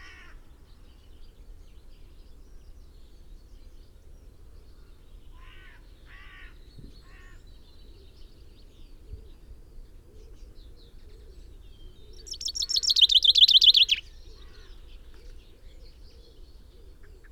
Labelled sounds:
Common Chaffinch (Fringilla coelebs)